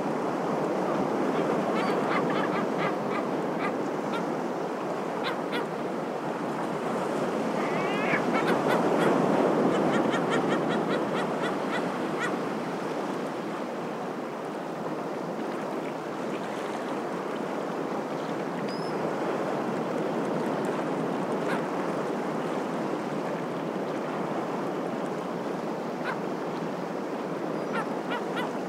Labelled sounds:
Heermann's Gull (Larus heermanni)
- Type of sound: call